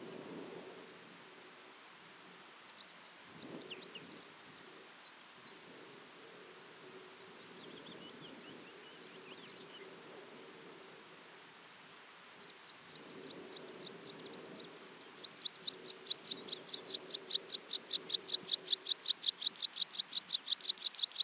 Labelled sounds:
Water Pipit (Anthus spinoletta)
- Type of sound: song